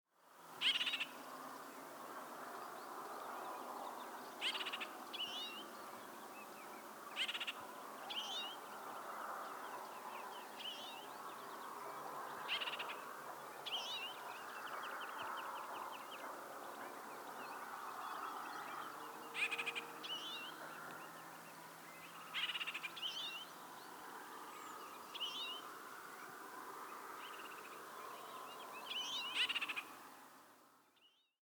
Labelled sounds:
White-winged Grosbeak (Mycerobas carnipes)
- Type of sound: call
- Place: Ziarat, Golestan Province, Iran
- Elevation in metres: 2400
- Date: 2022-04-27 08:55
- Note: Possibly an alarm call (sitting closa to a Cuckoo and a Greenfinch alarming to the Cuckoo). High-pass filtered. sd702 + me66